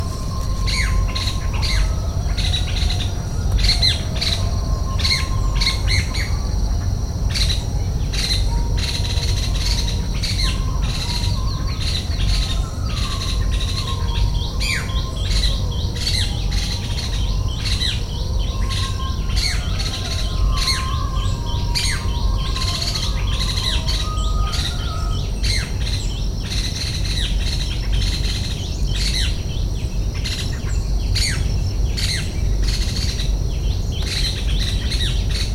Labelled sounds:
Masked Laughingthrush (Pterorhinus perspicillatus)
- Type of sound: call
- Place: 02, 25, 41, 49 (near Hà Nội), Đống Đa, Hà Nội, Vietnam
- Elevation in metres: 20
- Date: 2015-04-18 10:30